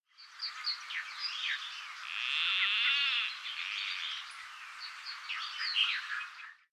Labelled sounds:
Peruvian Plantcutter (Phytotoma raimondii)
- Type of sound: song
- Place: Bosque Pomac, Lambayeque, Peru
- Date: 2007-12-24 10:55
- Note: ID certainty 100%. (Archiv. tape 521 side A track 35 seq. A)